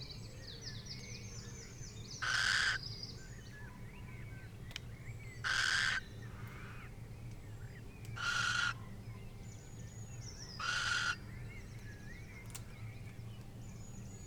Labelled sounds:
Little Owl (Athene noctua)
- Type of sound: call